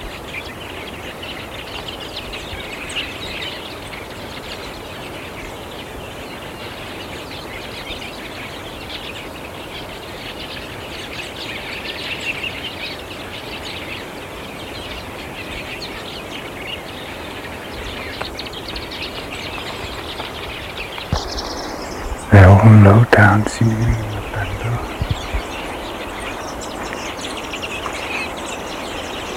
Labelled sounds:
Black-and-white Seedeater (Sporophila luctuosa)
- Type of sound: song